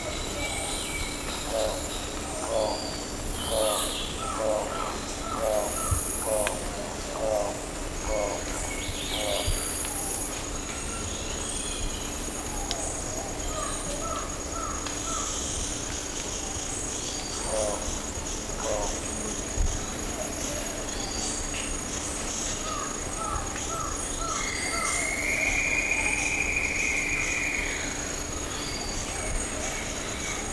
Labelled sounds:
Gould's Toucanet (Selenidera gouldii)
- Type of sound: call